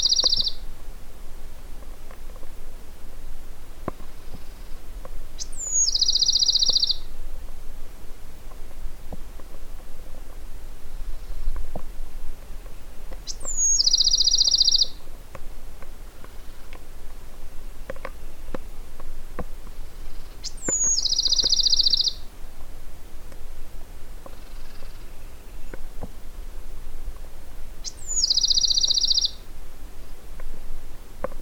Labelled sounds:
Bewick's Wren (Thryomanes bewickii)
- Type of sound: song